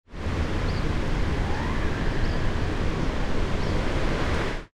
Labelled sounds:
Wattled Guan (Aburria aburri)
- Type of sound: song
- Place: Bosque protector Pagaibamba, Chotas, Cajamarca, Peru
- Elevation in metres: 2850
- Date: 2008-08-16 05:58
- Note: Horrible recording, just to show the bird was there. Near clearing in the forest, some distance below the paja. Altitude rough estimate. Recorded on a CORBIDI expedition